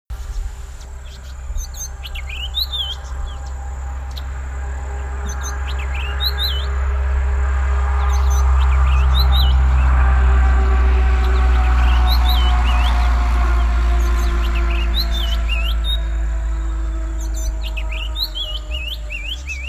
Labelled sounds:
Brown-backed Scrub Robin (Cercotrichas hartlaubi)
- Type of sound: song
- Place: Bukoto, Lwengo, Central Region, Uganda
- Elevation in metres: 1200
- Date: 2017-10-24 11:30
- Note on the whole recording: Recording amplified in Audacity but otherwise unedited. Three birds together in wet, rank shrubbery near cultivation and approximately 200 yards from the papyrus swamp at the river crossing on the Masaka road. It had just rained, sun was returning, and the birds were bedraggled, preening and shaking off moisture. This is my first identification of this species; I have lots of experience with C. leucophrys "White-browed Scrub-Robin" in Rwanda, not far away, and that specie can be very similar visually to this one. These birds showed minimal white in the wing; essentially two dainty white "chain of pearls" wingbars that seemed to me less densely white than even the least white-winged leucophrys. But because the plumage of at least leucophrys is so variable I have in fact largely relied on this recording for the identification. It seems to me that it shares a liquid quality with many of the other recordings of this species that is lacking in the (many) recordings of leucophrys. All that said, I couldn't say I am 100% certain of having properly identified these birds and would welcome any opinions